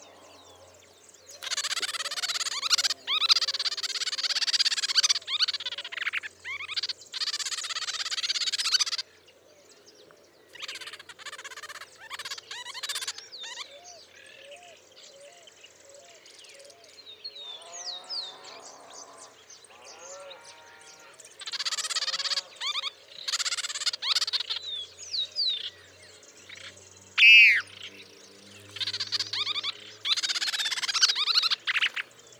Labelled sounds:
Suiriri Flycatcher (Suiriri suiriri)
- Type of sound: call, song
- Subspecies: suiriri
- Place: Barra do Quaraí, Rio Grande do Sul, Brazil
- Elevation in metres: 50
- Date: 2022-12-11 06:30